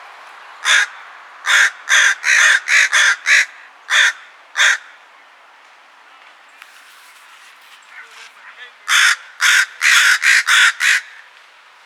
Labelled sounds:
American Crow (Corvus brachyrhynchos)
- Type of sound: song
- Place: Waterfront Park, Seward, Alaska, United States
- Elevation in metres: 0
- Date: 2021-06-13 17:30